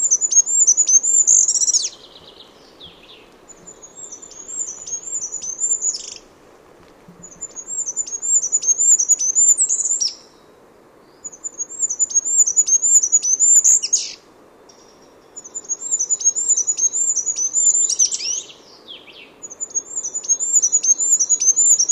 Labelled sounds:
Goldcrest (Regulus regulus)
- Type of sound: song